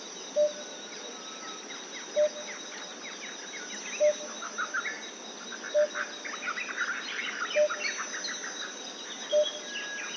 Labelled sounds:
Yellow-billed Barbet (Trachyphonus purpuratus)
- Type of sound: song